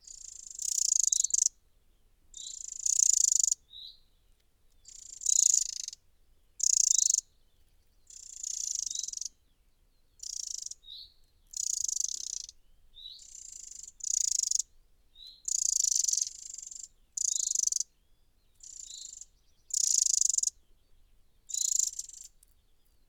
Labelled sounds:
Eurasian Wren (Troglodytes troglodytes)
- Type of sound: call